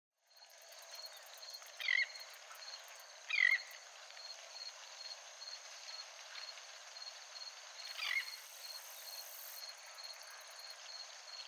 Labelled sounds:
Royal Tern (Thalasseus maximus)
- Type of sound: flight call
- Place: Biolab Road, Canaveral National Seashore, Brevard County, Florida, United States
- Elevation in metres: 0
- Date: 2013-08-02 08:09
- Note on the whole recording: In flight over water, unseen from car window